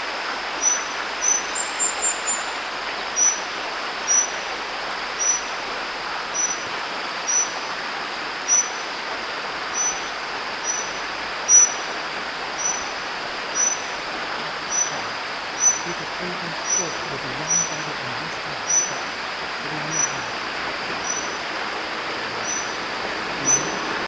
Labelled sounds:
Slaty-backed Forktail (Enicurus schistaceus)
- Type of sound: song